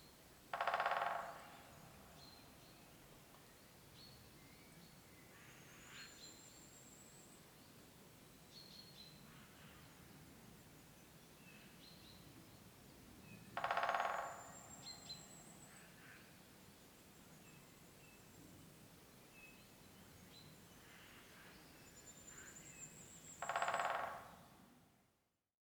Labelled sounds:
Great Spotted Woodpecker (Dendrocopos major)
- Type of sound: drumming